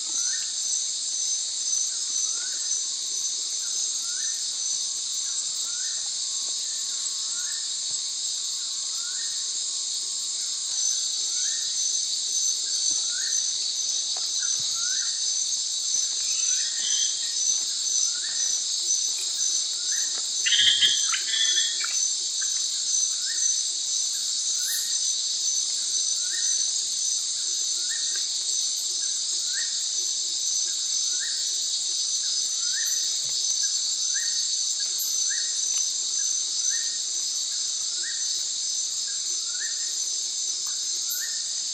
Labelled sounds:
Silky-tailed Nightjar (Antrostomus sericocaudatus)
- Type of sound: song
- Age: adult
- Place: Cidelândia, Reserva da Suzano, Maranhão: BR, Brazil
- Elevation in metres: 320
- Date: 2022-12-03 18:33
- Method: in the hand